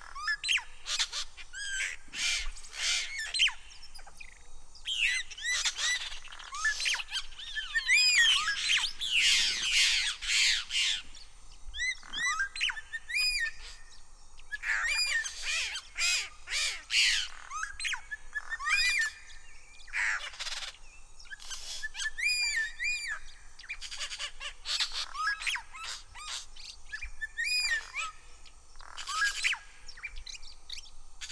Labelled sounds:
Yellow-rumped Cacique (Cacicus cela)